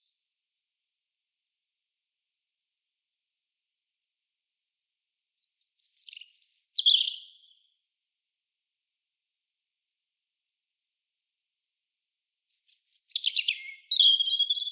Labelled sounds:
European Robin (Erithacus rubecula)
- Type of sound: song